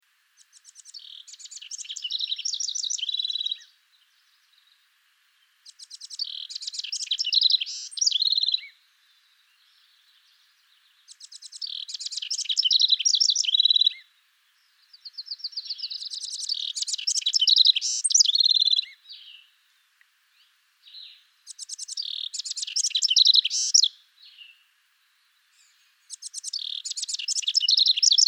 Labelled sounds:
House Wren (Troglodytes aedon)
- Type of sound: song
- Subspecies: parkmanii
- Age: adult
- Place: Upper Eagle Creek, Greenlee County, Arizona, United States
- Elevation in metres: 1600
- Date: 2020-05-27 10:08
- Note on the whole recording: interval shortened at 0:41; individual no 4 of 4 recorded on this date